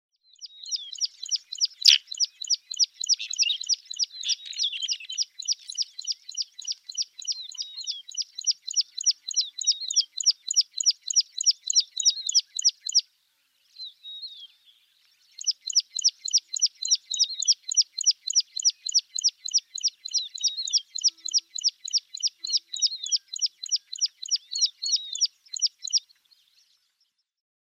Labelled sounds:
Red-fronted Warbler (Urorhipis rufifrons)
- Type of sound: song
- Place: Engikaret Lark plains, Arusha, Tanzania
- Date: 2019-10-30 07:30